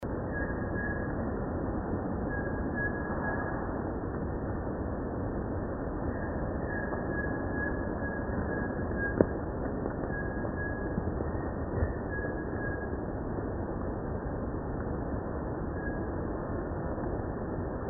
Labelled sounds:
Cape Batis (Batis capensis)
- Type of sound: call
- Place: Chowo Forest patch, Nyika NP, Malawi
- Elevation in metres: 2200
- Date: 2017-11-30 08:00